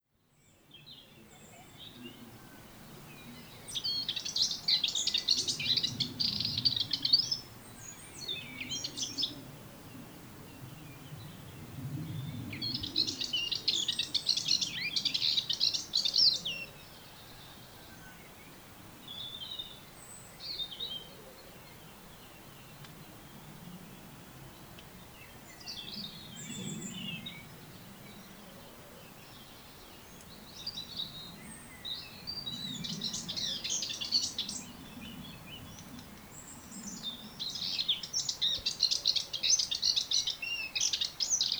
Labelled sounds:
Eastern Subalpine Warbler (Curruca cantillans)
- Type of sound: song
- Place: Villa Passo, TE, Italy
- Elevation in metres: 600
- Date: 2019-05-18 10:30